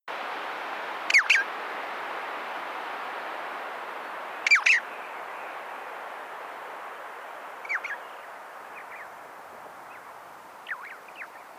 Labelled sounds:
Red-billed Chough (Pyrrhocorax pyrrhocorax)
- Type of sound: call
- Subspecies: centralis
- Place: Kirgiszkiy Alatau mountains, Kazakhstan
- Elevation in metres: 2700
- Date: 2012-05-08 09:30
- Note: fast running river on background